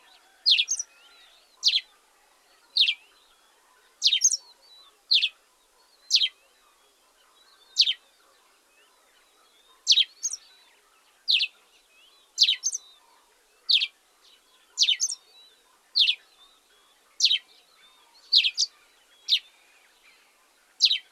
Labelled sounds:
Kenya Sparrow (Passer rufocinctus)
- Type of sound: call